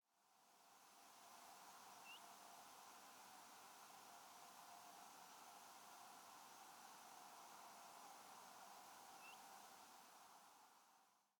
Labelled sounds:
Willow Warbler (Phylloscopus trochilus)
- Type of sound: nocturnal flight call
- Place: Panazol, Haute-Vienne, Nouvelle-Aquitaine, France
- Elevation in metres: 300
- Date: 2022-09-05 00:12